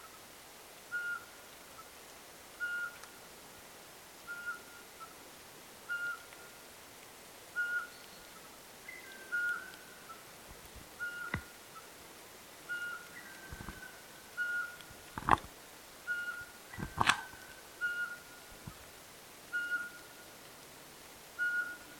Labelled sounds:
Eurasian Pygmy Owl (Glaucidium passerinum)
- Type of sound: song
- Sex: male
- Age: adult
- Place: Gmina Leoncin (near Górki), Powiat nowodworski, Mazowieckie, Poland
- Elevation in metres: 70
- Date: 2022-03-22 09:30